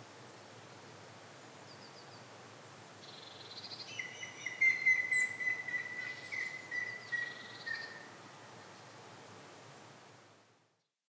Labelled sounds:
Grey-headed Woodpecker (Picus canus)
- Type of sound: song